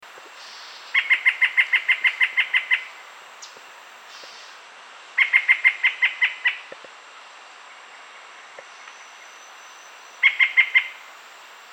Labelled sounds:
Black-hooded Antshrike (Thamnophilus bridgesi)
- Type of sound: song
- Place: Esquinas lodge, Piedras Blancas NP, Puntarenas, Costa Rica
- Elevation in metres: 260
- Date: 2016-12-12 08:23